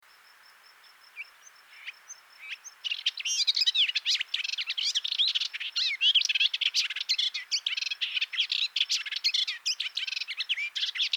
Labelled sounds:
Melodious Warbler (Hippolais polyglotta)
- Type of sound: song
- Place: El Barco de Ávila - Piedrahíta (Alto Tormes y Valle del Corneja) (near Hoyos del Espino), Ávila, Castilla y León, Spain
- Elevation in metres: 1600
- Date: 2017-05-01 09:00